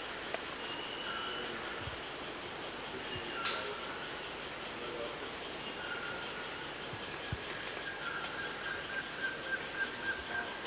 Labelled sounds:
Band-tailed Barbthroat (Threnetes ruckeri)
- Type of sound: song